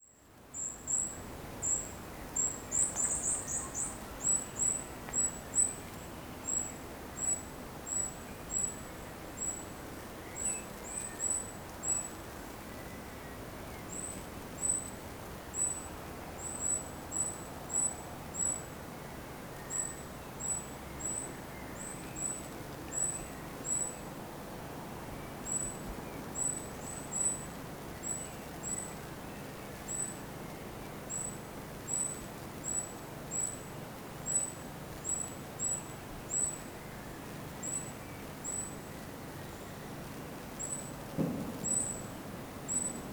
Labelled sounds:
Goldcrest (Regulus regulus)
- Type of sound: call
- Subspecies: azoricus
- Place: Azores, Portugal
- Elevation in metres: 700
- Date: 2015-07-04 18:00